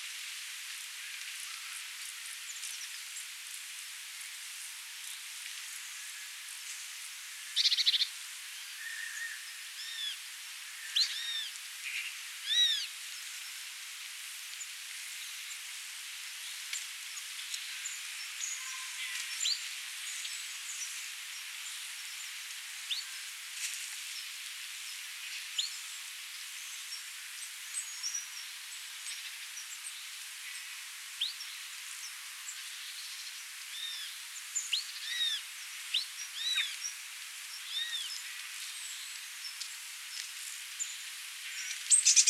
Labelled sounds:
Eurasian Sparrowhawk (Accipiter nisus)
- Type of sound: Call